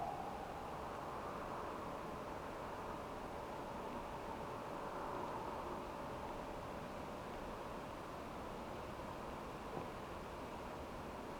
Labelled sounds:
Tawny Owl (Strix aluco)
- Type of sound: song